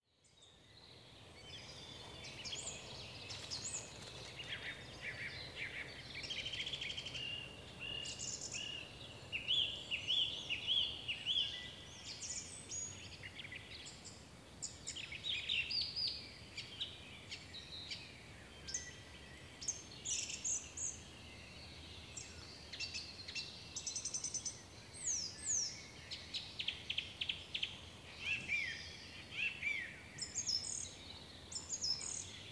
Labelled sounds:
Song Thrush (Turdus philomelos)
- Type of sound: song
- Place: Naturpark Stromberg-Heuchelberg, Baden-Württemberg, Germany
- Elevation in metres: 300
- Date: 2021-06-02 21:44